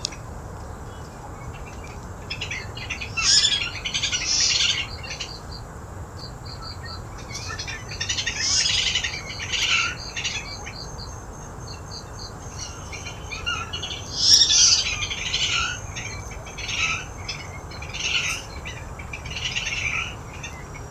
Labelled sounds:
Black Crake (Zapornia flavirostra)